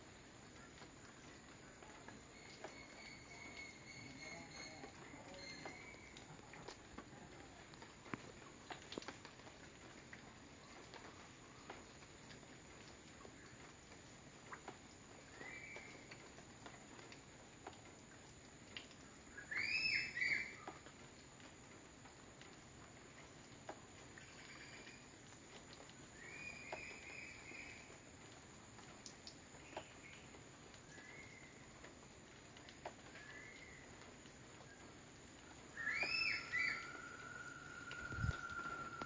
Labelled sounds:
Crested Serpent Eagle (Spilornis cheela)